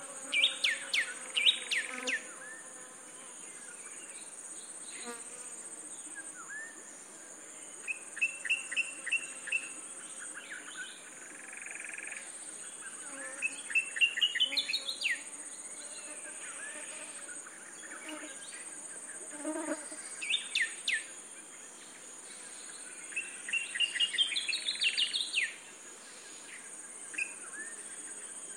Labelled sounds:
Black-and-white Shrike-flycatcher (Bias musicus)
- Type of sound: song
- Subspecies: musicus
- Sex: male
- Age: adult
- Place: Lope NP, Ogooué-Ivindo, Gabon
- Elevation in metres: 170
- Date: 2022-10-30 10:30